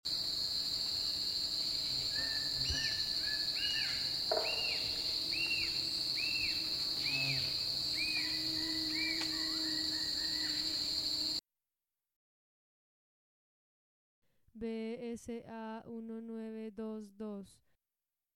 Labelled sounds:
Mouse-colored Antshrike (Thamnophilus murinus)
- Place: PNN Chiribiquete, sararamano, Colombia
- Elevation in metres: 350
- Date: 2000-01-04